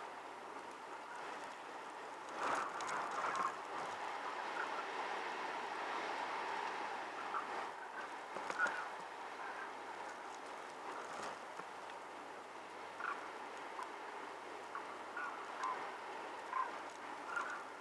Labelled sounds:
Demoiselle Crane (Grus virgo)
- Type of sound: nocturnal flight call